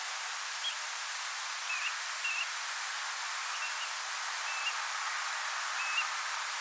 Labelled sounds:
Common Ringed Plover (Charadrius hiaticula)
- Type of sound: flight call, nocturnal flight call
- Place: Arrondissement de Villefranche-sur-Saône (near Arnas), Rhône, Auvergne-Rhône-Alpes, France
- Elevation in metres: 190
- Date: 2021-08-26 04:00